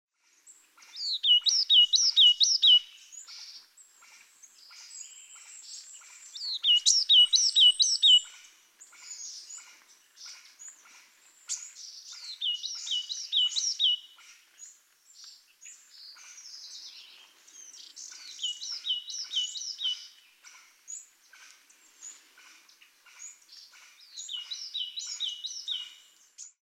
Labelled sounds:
Yellow-cheeked Tit (Machlolophus spilonotus)
- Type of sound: song
- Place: Eagle Nest, Bompu camp area, Arrunachal Pradesh, India
- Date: 2018-03-31 14:00